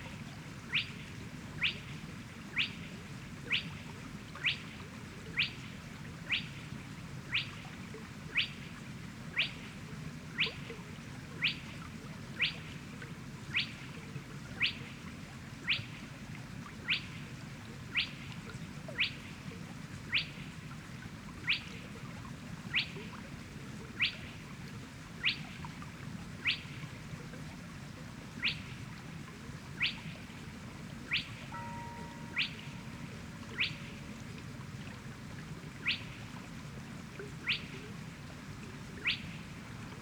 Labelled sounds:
Spotted Crake (Porzana porzana)
- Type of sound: song